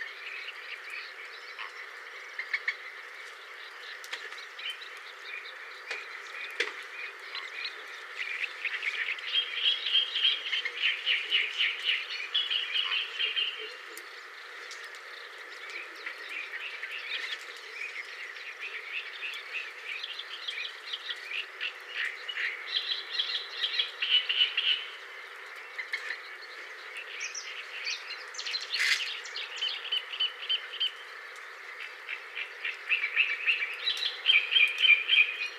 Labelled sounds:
Great Reed Warbler (Acrocephalus arundinaceus)
- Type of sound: song